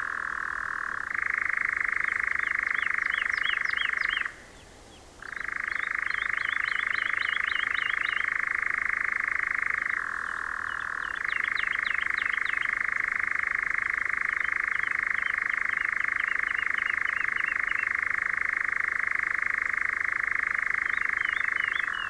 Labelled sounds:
European Nightjar (Caprimulgus europaeus)
- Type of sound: song